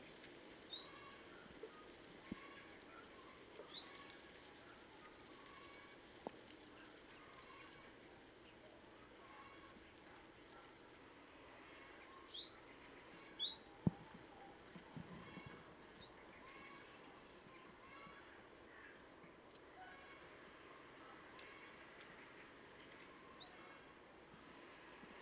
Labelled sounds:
Yellow-browed Warbler (Phylloscopus inornatus)
- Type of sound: call